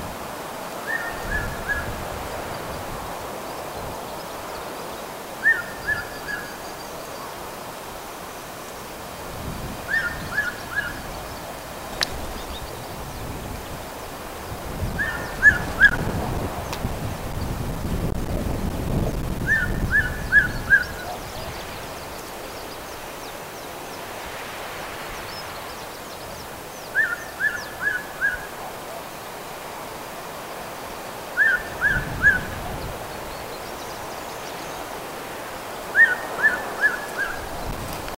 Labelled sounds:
Running Coua (Coua cursor)
- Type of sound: song